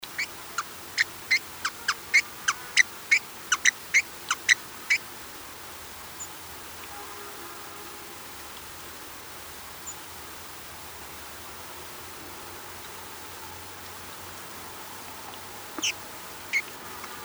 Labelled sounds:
Hooded Visorbearer (Augastes lumachella)
- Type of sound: call, song
- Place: Morro do Pai Inácio, Chapada Diamantina, Bahia, Brazil
- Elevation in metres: 1100
- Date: 1999-05-07 16:00
- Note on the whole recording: campo rupestre - same bird as recorded in XC303857